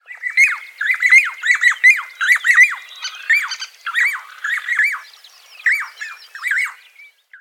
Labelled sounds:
Jacobin Cuckoo (Clamator jacobinus)
- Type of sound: call, flight call
- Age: adult
- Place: City of Matlosana, Southern DC, North West, South Africa
- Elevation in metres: 1500
- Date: 2020-11-07 07:30
- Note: Calling in thick thornveld and while flying around